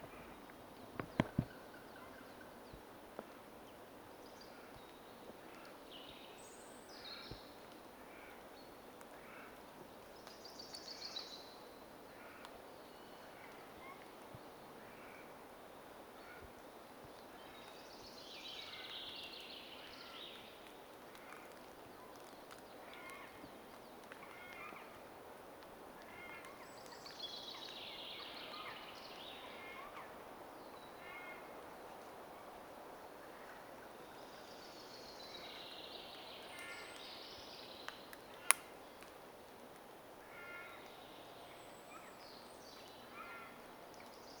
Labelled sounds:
Eurasian Jay (Garrulus glandarius)
- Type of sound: call
- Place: Gmina Bliżyn (near Bliżyn), Skarżysko County, Świętokrzyskie Voivodeship, Poland
- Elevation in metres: 260
- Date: 2022-04-22 09:00